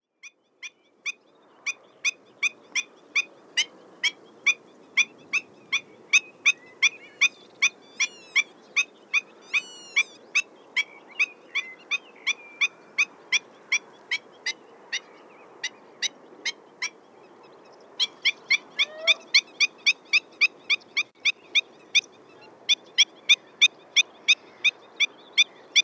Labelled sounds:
Black-winged Stilt (Himantopus himantopus)
- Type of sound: call
- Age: adult
- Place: Daviaud, l'Espérance, France
- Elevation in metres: 0
- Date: 2022-04-22 18:29
- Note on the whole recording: Wind effects